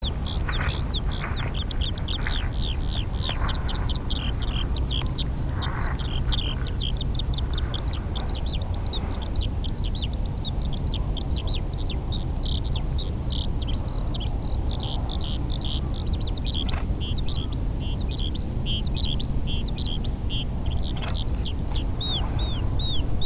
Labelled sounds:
Eurasian Skylark (Alauda arvensis)
- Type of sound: song
- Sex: male
- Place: Yasnoye, gorod Artem, Primorskiy kray, Russian Federation
- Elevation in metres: 20
- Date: 2015-04-21 07:30